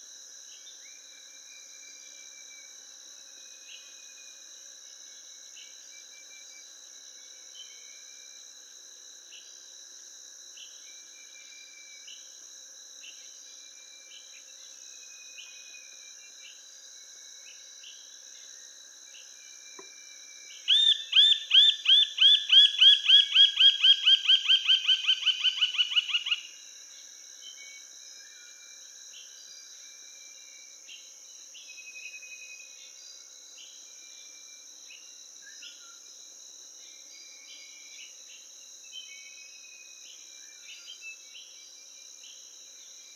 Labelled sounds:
Bay Woodpecker (Blythipicus pyrrhotis)
- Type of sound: song